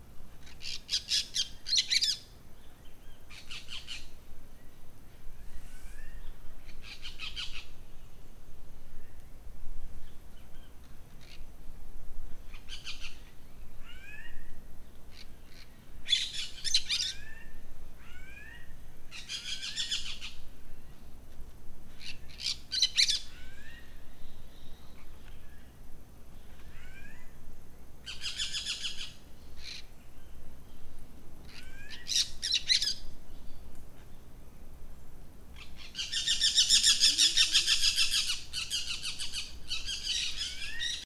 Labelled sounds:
Orange-fronted Parakeet (Eupsittula canicularis)
- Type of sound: call